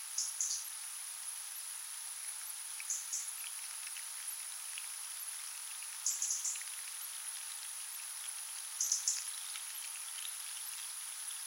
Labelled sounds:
European Robin (Erithacus rubecula)